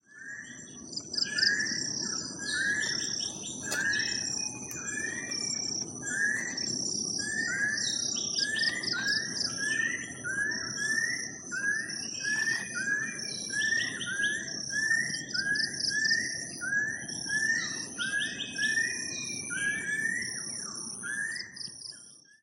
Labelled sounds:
Rufous-collared Kingfisher (Actenoides concretus)
- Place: Krau Wildlife Reserve, Malaysia
- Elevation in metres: 240
- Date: 2019-08-26 11:31